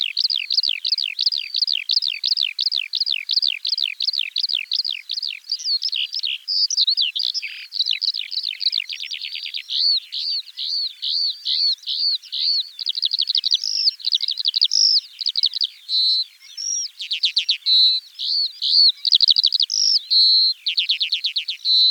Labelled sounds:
Eurasian Skylark (Alauda arvensis)
- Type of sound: song